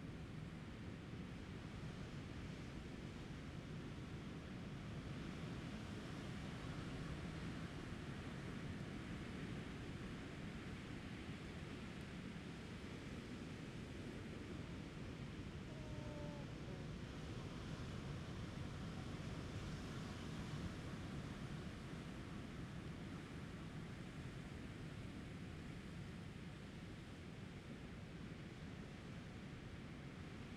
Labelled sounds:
Grey Petrel (Procellaria cinerea)
- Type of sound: song